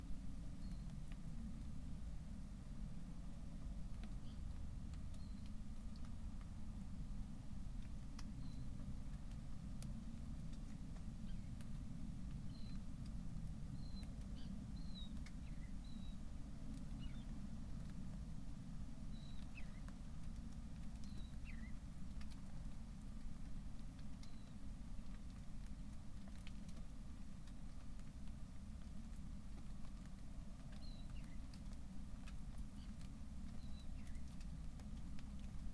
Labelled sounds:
Sandwich Tern (Thalasseus sandvicensis)
- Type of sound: call
- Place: Great Britain (near Stirling), Stirling, Scotland, United Kingdom
- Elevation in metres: 10
- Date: 2020-08-20 01:40